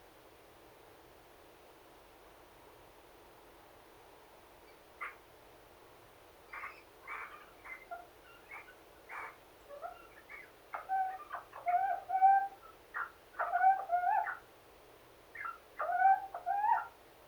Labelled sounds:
Little Owl (Athene noctua)
- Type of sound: song